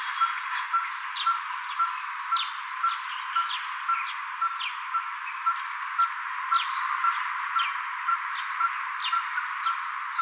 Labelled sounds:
Red-fronted Tinkerbird (Pogoniulus pusillus)
- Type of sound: song
- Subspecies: affinis
- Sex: male
- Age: adult
- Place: Naivasha Town (near Naivasha), Naivasha, Nakuru County, Kenya
- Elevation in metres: 1900
- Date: 2022-04-14 07:30